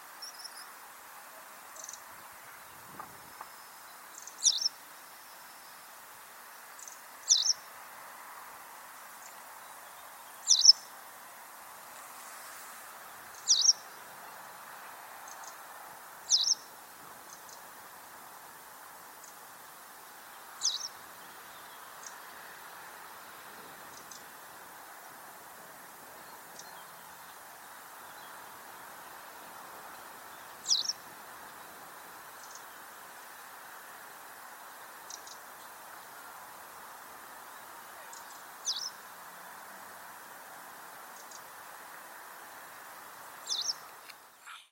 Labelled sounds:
White Wagtail (Motacilla alba)
- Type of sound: call